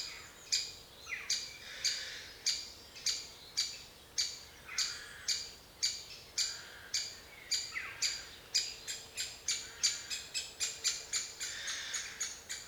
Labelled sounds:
Great Spotted Woodpecker (Dendrocopos major)